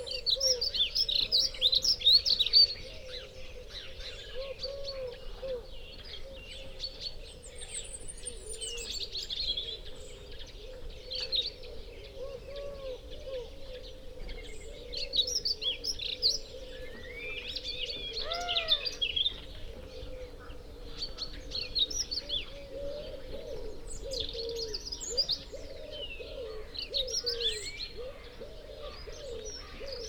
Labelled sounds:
Dunnock (Prunella modularis)